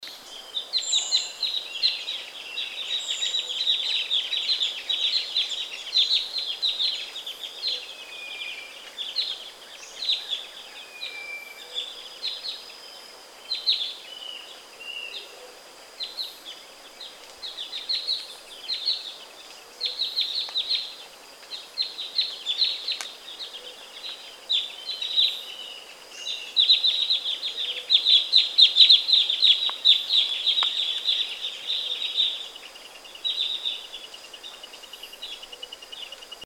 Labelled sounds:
Guadalcanal White-eye (Zosterops oblitus)
- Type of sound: call
- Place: Chupukama Ridge Guadalcanal 1320m, Solomon Islands
- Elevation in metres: 1300
- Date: 2015-09-15 11:54